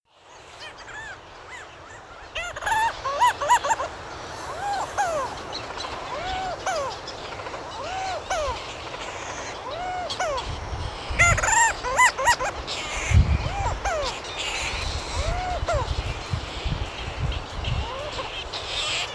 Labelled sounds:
Tristram's Storm Petrel (Hydrobates tristrami)
- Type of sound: song
- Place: Midway Island, United States Minor Outlying Islands, United States
- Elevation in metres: 10
- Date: 2018-11-06 05:46
- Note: Bird in recording was located on the ground in a known nesting area. At least 4 other individuals were vocalizing in the area. Recorded about 1 hr before sunrise